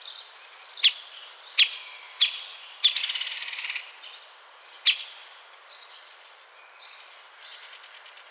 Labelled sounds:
Syrian Woodpecker (Dendrocopos syriacus)
- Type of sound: alarm call, call
- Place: Okęcie Business Park 01 (near Warszawa), Warszawa, mazowieckie, Poland
- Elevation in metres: 110
- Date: 2019-03-24 07:00